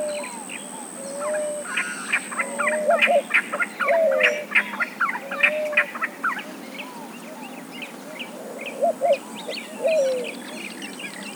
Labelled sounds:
Common Ground Dove (Columbina passerina)